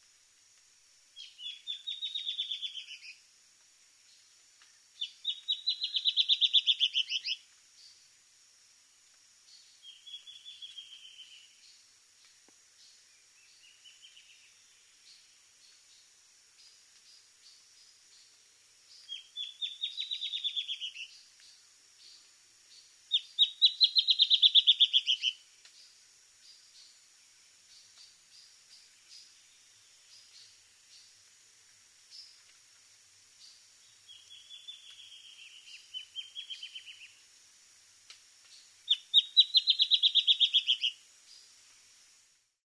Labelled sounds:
Black-chinned Antbird (Hypocnemoides melanopogon)
- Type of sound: song